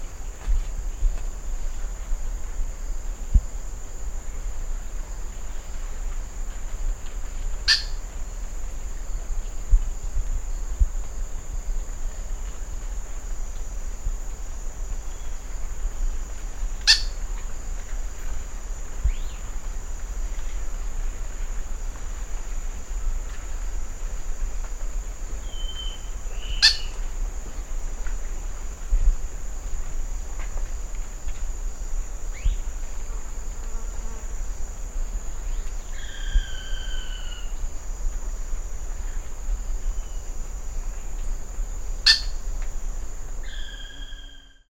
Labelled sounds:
Little Cuckoo (Coccycua minuta)
- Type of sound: call